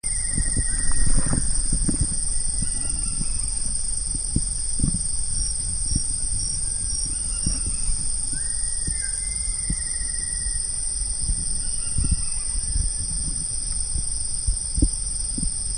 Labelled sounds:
Little Tinamou (Crypturellus soui)
- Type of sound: song
- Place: Puerto Lopez, Meta, Colombia
- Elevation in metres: 170
- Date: 2013-03-04 11:00